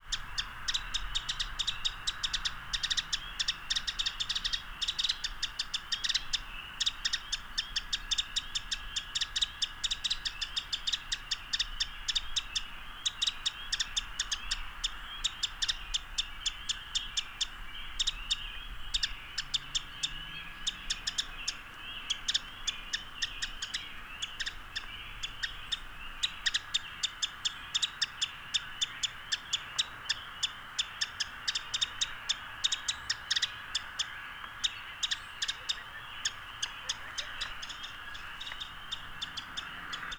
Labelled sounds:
Winter Wren (Troglodytes hiemalis)
- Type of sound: alarm call
- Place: Lower Moreland Township (near Bryn Athyn), Montgomery County, Pennsylvania, United States
- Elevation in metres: 40
- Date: 2023-03-18 07:06